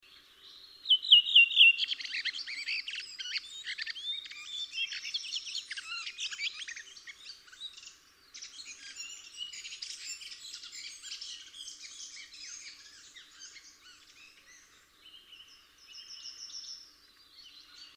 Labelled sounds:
Redwing (Turdus iliacus)
- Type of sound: song
- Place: Hammarsudden, Brevik, Västergötland, Sweden
- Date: 2007-06-17